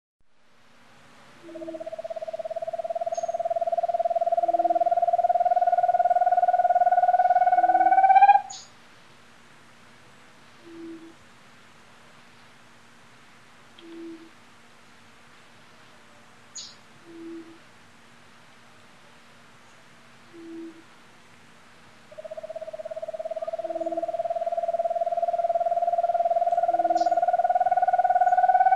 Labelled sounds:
Giant Antpitta (Grallaria gigantea)
- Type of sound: song
- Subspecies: hylodroma
- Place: Cotopaxi: Las Palmas-La Chala, Ecuador
- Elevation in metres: 2000
- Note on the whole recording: 5-10 m up among epiphytes in tree. Moore et al. 2013: Bird Sounds of Ecuador DVD